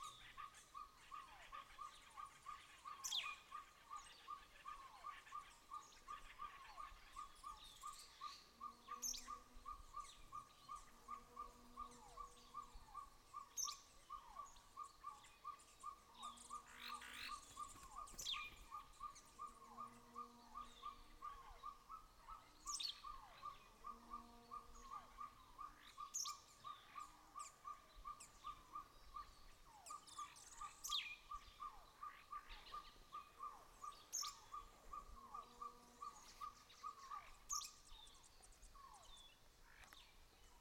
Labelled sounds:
Costa Rican Pygmy Owl (Glaucidium costaricanum)
- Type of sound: call